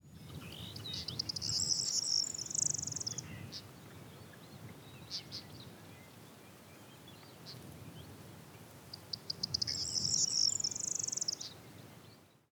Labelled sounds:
Corn Bunting (Emberiza calandra)
- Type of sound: song
- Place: Tanoeiro, Castro Marim, Faro, Portugal
- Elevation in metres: 80
- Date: 2020-06-02 16:48